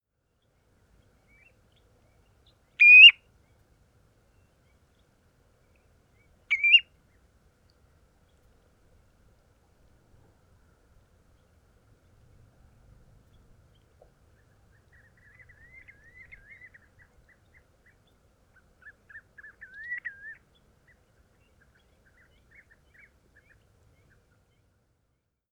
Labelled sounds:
Common Ringed Plover (Charadrius hiaticula)
- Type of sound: call, subsong
- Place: Hyères, Var, Provence-Alpes-Côte d'Azur, France
- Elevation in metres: 0
- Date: 2020-05-05 17:54